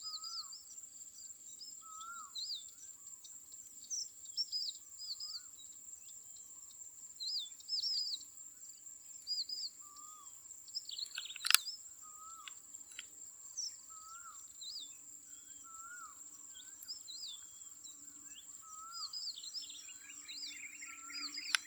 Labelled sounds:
Red Avadavat (Amandava amandava)